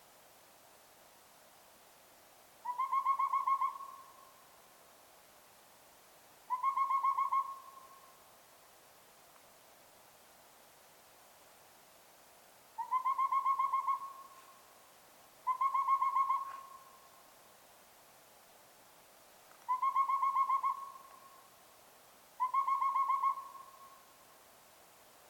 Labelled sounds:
Boreal Owl (Aegolius funereus)
- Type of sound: song